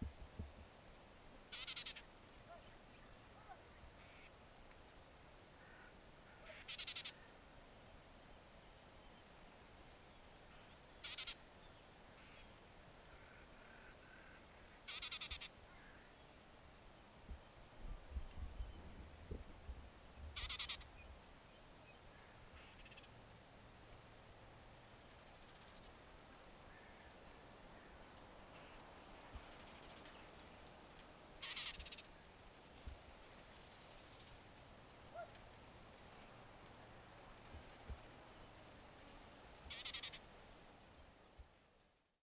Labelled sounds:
Lesser Whitethroat (Curruca curruca)
- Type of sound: call